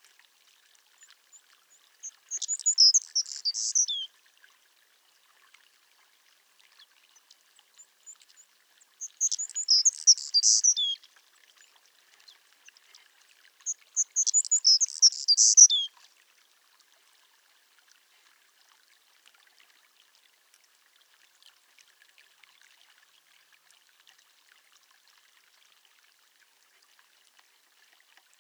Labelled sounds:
Savannah Sparrow (Passerculus sandwichensis)
- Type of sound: song